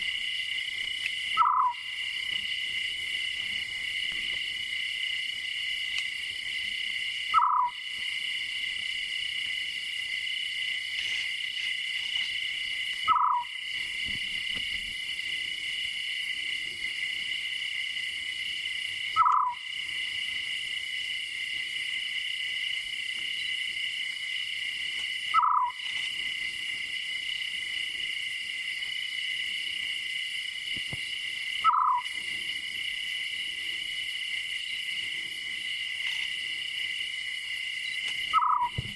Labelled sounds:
African Scops Owl (Otus senegalensis)
- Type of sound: call
- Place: Port Alfred, Western District, Eastern Cape, South Africa
- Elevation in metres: 70
- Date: 2016-05-21 06:00
- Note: Bird calling from a low tree near a well wooded stream area at nightfall